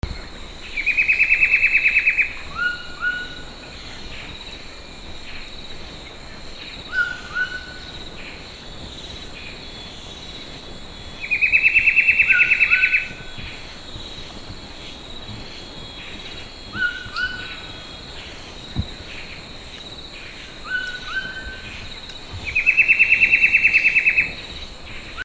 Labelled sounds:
Tapajos Fire-eye (Pyriglena similis)
- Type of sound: song
- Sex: male
- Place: Itaituba, Para, Brazil
- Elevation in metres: 150
- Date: 2013-08-23 09:30